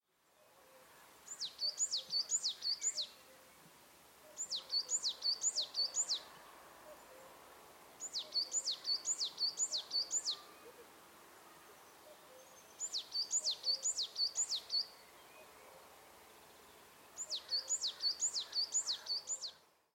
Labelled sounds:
Coal Tit (Periparus ater)
- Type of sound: song
- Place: Peille, Alpes-Maritimes, Provence-Alpes-Côte d'Azur, France
- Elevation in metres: 950
- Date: 2015-05-02 11:00